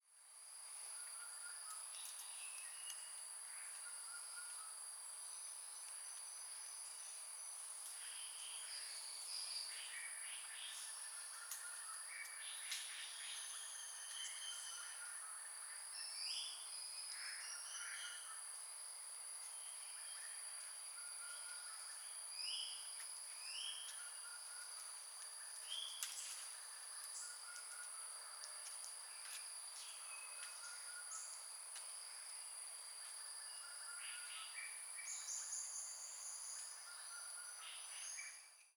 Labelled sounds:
Indian Cuckoo (Cuculus micropterus)
- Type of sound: song
- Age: adult
- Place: Taman Botani Shah Alam, Selangor, Malaysia
- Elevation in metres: 50
- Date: 2022-12-28 10:00